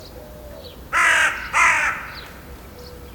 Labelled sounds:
Hooded Crow (Corvus cornix)
- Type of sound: call
- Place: Târgu Mureș, Municipiul Târgu - Mureș, Județul Mureș, Romania
- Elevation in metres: 320
- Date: 2022-03-26 09:07